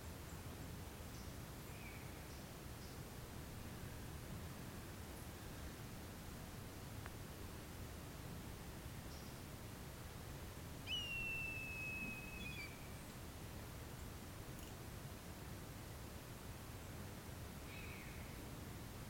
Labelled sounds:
Red Kite (Milvus milvus)
- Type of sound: call